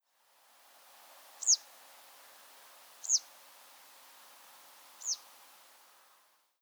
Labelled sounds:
Citrine Wagtail (Motacilla citreola)
- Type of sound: flight call
- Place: Aardlapalu, Kastre Rural Municipality, Tartu maakond, Estonia
- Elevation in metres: 30
- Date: 2021-08-02 07:30